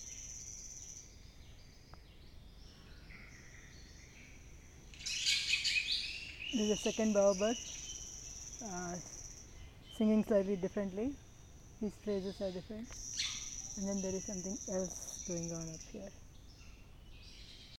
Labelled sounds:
Tooth-billed Bowerbird (Scenopoeetes dentirostris)
- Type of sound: song